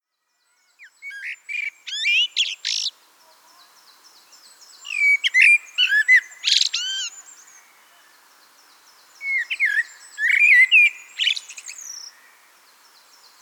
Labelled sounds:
Common Blackbird (Turdus merula)
- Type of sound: song
- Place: Eidsbotn, Levanger, Nord-Trøndelag, Norway
- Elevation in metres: 0
- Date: 2016-04-04 19:30